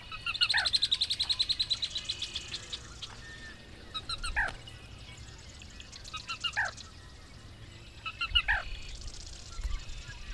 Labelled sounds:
Black Rail (Laterallus jamaicensis)
- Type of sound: song